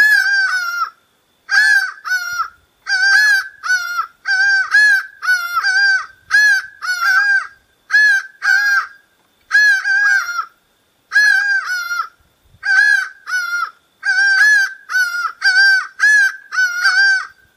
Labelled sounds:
Laughing Falcon (Herpetotheres cachinnans)
- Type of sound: song